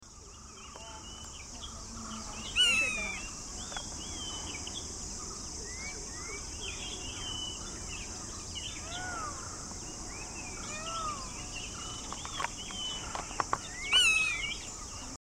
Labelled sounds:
Lesser Yellownape (Picus chlorolophus)
- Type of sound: call
- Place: Manipal, India
- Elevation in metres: 117
- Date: 2011-05-04 08:00
- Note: The bird calls twice in this recording - something like a mellow 'queaaah'